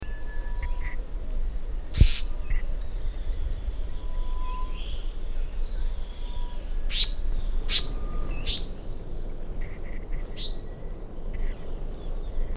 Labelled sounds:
Palau Flycatcher (Myiagra erythrops)
- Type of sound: alarm call
- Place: Ngarmeduu Bay Conservation Area, Koror, Palau
- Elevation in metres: 10